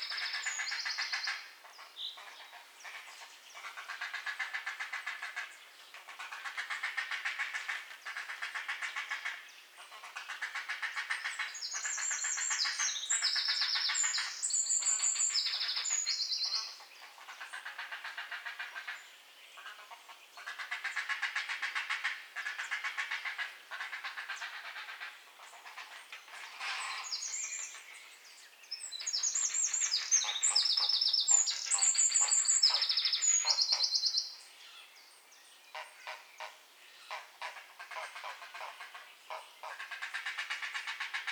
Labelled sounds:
Grey Heron (Ardea cinerea)